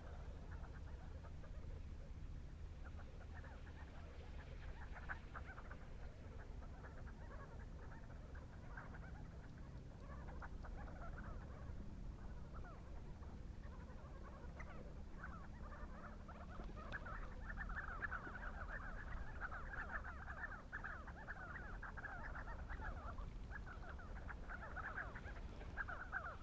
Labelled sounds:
Spotted Sandgrouse (Pterocles senegallus)
- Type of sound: call